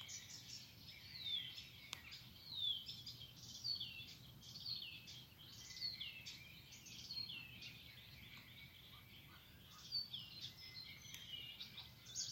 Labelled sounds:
Blyth's Reed Warbler (Acrocephalus dumetorum)
- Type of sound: song